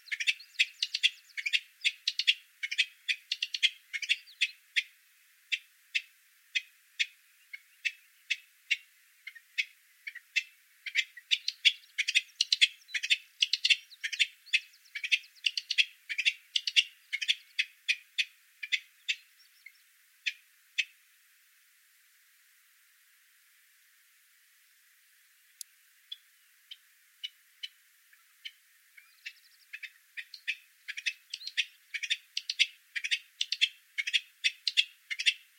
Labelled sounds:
Rock Partridge (Alectoris graeca)
- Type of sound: song